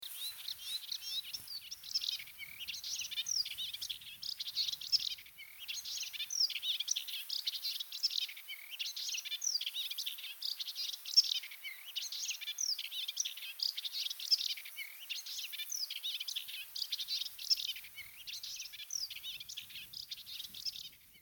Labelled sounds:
Melodious Warbler (Hippolais polyglotta)
- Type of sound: song
- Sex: male
- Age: adult
- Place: Sierra de Béjar (near Candelario), Salamanca, Castilla y León, Spain
- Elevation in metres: 1250
- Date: 2022-06-01 11:00